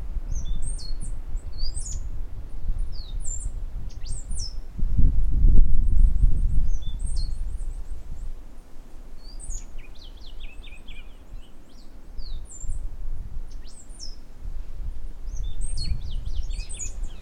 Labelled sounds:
Grey-browed Brushfinch (Arremon assimilis)